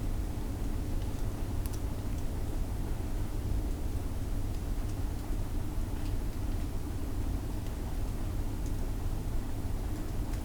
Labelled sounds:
Tawny Owl (Strix aluco)
- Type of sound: call